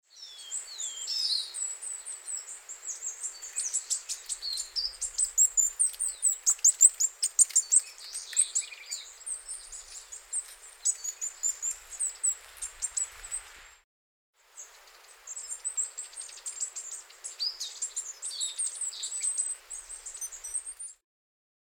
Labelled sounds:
Coal Tit (Periparus ater)
- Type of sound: call
- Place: Gmina Lipowiec Kościelny (near Lewiczyn), mławski, mazowieckie, Poland
- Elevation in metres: 140
- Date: 2017-03-01 12:30